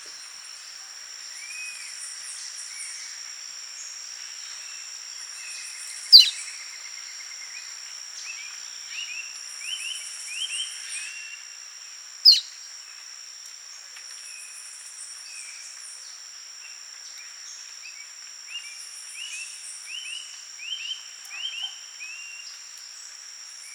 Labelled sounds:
Variable Seedeater (Sporophila corvina)
- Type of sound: call